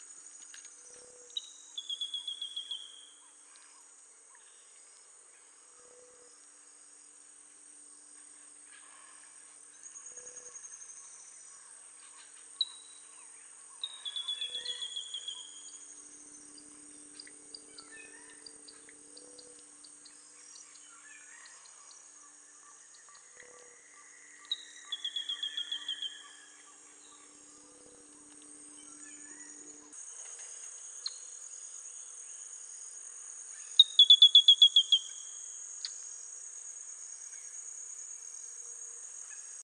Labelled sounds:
Grey-breasted Crake (Laterallus exilis)
- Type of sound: call